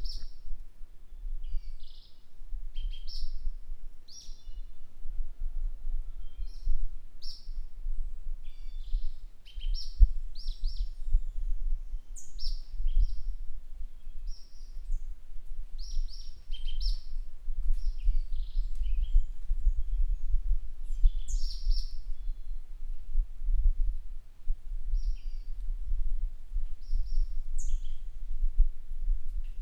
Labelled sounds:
Orange-bellied Euphonia (Euphonia xanthogaster)
- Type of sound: call
- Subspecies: chocoensis
- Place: Reserva Intillacta, Ecuador
- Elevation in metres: 1800
- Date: 2016-11-20 08:30
- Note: Subspecies assigned by distribution